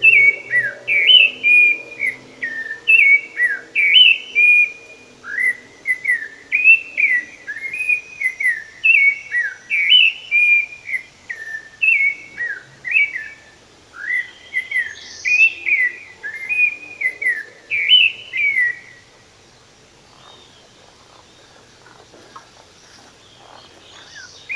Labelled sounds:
Rufous-bellied Thrush (Turdus rufiventris)
- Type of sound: song